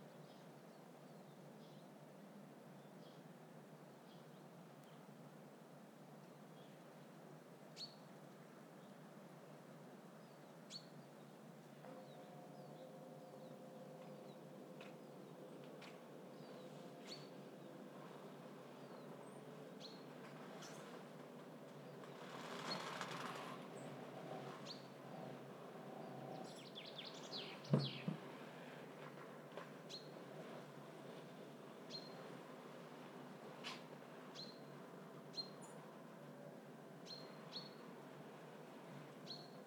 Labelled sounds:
Common Chaffinch (Fringilla coelebs)
- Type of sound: call